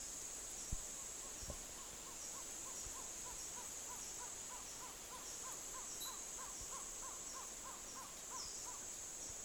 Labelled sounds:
Slaty-tailed Trogon (Trogon massena)
- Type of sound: song
- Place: TCU Research Station, Costa Rica
- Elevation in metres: 800
- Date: 2011-05-24 11:15